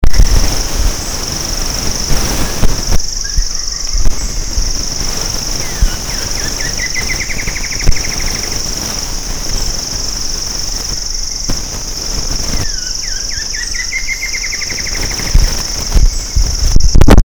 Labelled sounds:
Common Paradise Kingfisher (Tanysiptera galatea)
- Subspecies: doris
- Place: Morotai Island, Morotai Island Regency, North Maluku, Indonesia
- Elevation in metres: 400
- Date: 2016-09-01 08:00